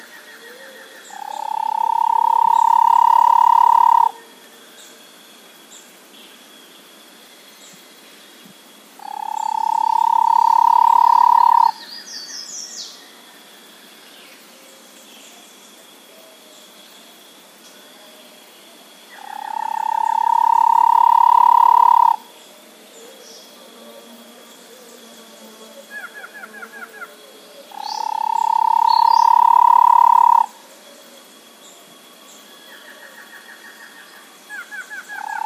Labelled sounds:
White-breasted Tapaculo (Eleoscytalopus indigoticus)
- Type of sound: song
- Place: Parque Estadual Intervales, SP, Brazil
- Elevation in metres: 800
- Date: 2016-09-11 07:00